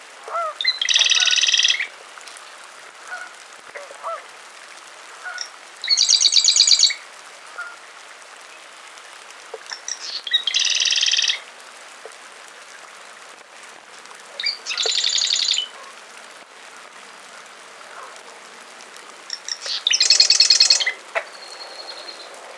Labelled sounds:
Marsh Wren (Cistothorus palustris)
- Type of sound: song
- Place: United States Great Meadows National Refuge Concord unit, United States
- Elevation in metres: 30
- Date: 2013-06-07 08:00